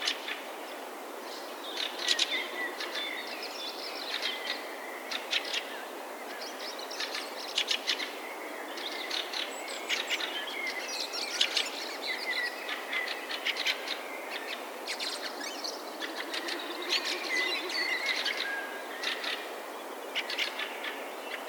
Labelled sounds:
Fieldfare (Turdus pilaris)